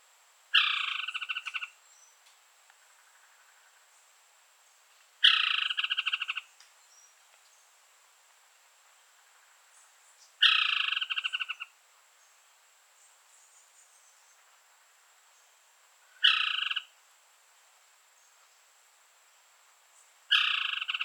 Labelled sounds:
Collared Trogon (Trogon collaris)
- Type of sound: call